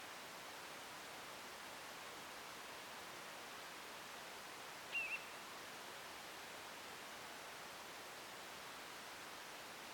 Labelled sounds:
Common Ringed Plover (Charadrius hiaticula)
- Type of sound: flight call, nocturnal flight call
- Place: Great Britain (near Wallington), Greater London, England, United Kingdom
- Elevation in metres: 80
- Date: 2020-09-13 00:37